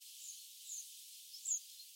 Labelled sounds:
Olive-backed Pipit (Anthus hodgsoni)
- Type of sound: flight call
- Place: Bloemendaal, Bloemendaal, North Holland, Netherlands
- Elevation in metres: 10
- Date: 2013-10-14 10:00